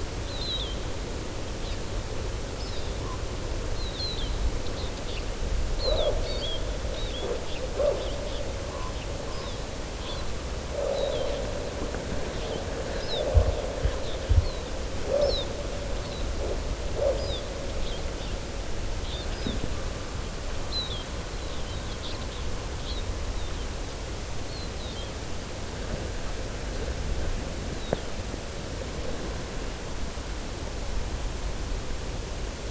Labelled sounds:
Ural Owl (Strix uralensis)
- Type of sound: call